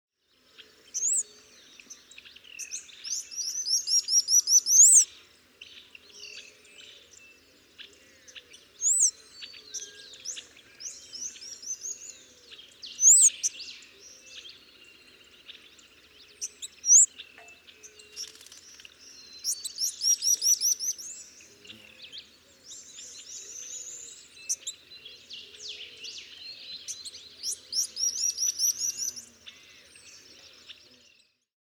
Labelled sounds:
Crowned Slaty Flycatcher (Griseotyrannus aurantioatrocristatus)
- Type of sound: song
- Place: North-east of Taco Pozo, Chaco, Argentina
- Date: 2013-10-23 07:00